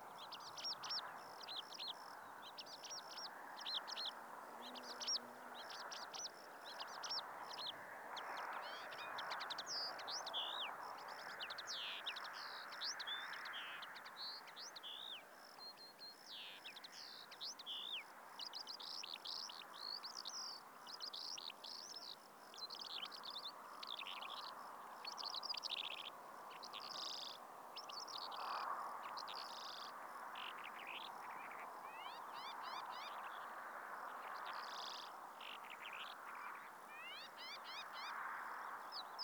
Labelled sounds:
Calandra Lark (Melanocorypha calandra)
- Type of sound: song